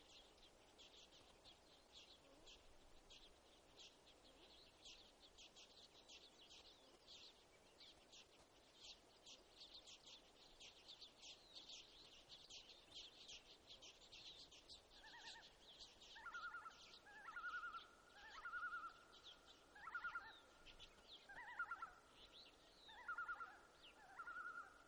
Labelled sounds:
Common Loon (Gavia immer)
- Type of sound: call
- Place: Nutuvukti Lake North, Alaska, United States
- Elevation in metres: 206
- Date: 2014-07-06